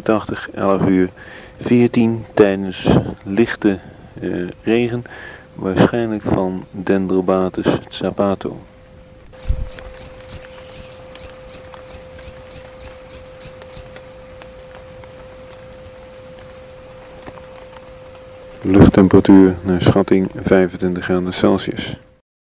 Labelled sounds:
Sanguine Poison-arrow Frog (Allobates zaparo)